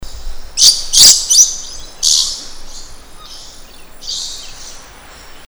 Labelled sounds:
Cardinal Lory (Pseudeos cardinalis)
- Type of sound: flight call
- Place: near Hambere, Kolombangara, New Georgia Group, Western Province, Solomon Islands
- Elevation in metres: 10
- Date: 2015-09-04 18:14